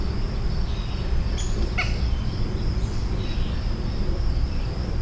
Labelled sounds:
Cooper's Hawk (Accipiter cooperii)
- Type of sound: call
- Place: Michigan, Macomb County, United States
- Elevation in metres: 250
- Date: 2008-06-12